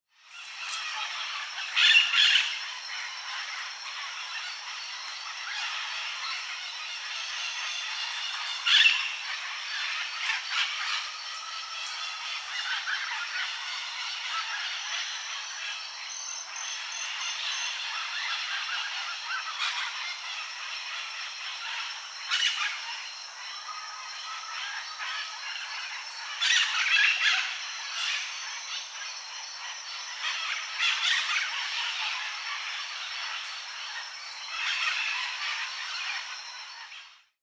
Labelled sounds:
White-eyed Parakeet (Psittacara leucophthalmus)
- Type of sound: call
- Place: Pantiacolla Lodge, Madre de Dios, Peru
- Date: 2009-07-26 16:30
- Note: ID certainty 100%. (Archiv. tape 545 side A track 11 seq. A)